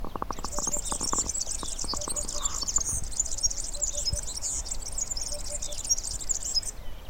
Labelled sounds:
European Serin (Serinus serinus)
- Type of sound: song
- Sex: female
- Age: adult
- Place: Baix Ebre (near El Perelló), Tarragona, Catalunya, Spain
- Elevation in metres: 260
- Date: 2022-04-16 08:00